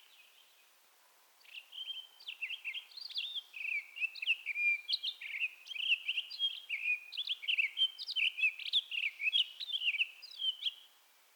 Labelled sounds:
Townsend's Solitaire (Myadestes townsendi)
- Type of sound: song